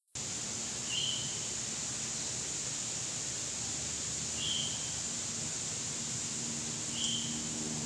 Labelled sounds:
Veery (Catharus fuscescens)
- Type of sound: call
- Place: Millbury, Worcester, Massachusetts, United States
- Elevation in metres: 180
- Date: 2013-06-20 17:30
- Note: Calling in a different area than other Veery's nearby. Also another one with this one so new Veery's for me in my birding area